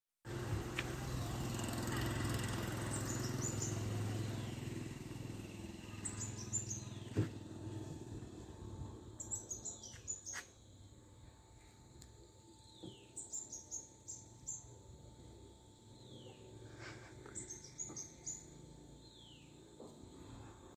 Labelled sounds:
Crimson Sunbird (Aethopyga siparaja)
- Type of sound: song
- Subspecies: seheriae
- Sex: male
- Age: adult
- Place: Lansdowne, Pauri Garhwal, Uttarakhand, India
- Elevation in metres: 1800
- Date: 2021-07-31 15:30
- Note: Calling from a naked tree. Dense broad-leaved montane forest